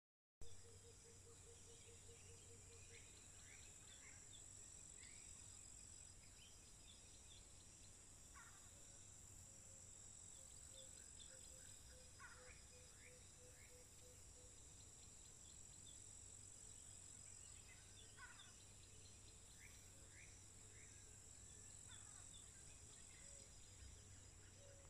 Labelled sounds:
Finsch's Rufous Thrush (Stizorhina finschi)
- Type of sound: call
- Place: Zortarpa, Yarmein, Nimba, Liberia
- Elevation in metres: 500
- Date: 2021-03-07 08:20